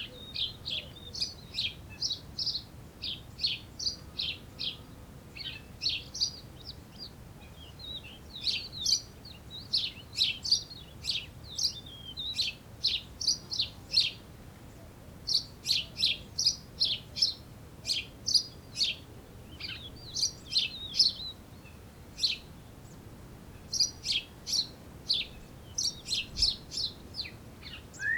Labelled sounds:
House Sparrow (Passer domesticus)
- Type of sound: call